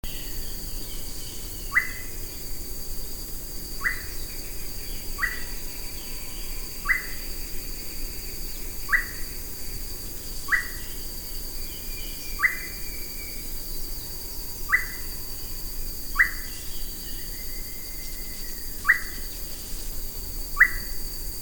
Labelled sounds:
Short-tailed Antthrush (Chamaeza campanisona)
- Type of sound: call
- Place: Intervales State Park. Carmo road, Brazil
- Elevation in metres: 900
- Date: 2003-02-12 06:05
- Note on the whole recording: submontane forest - probably Chamaeza campanisona (rather than C. meruloides), which had been singing where this was recorded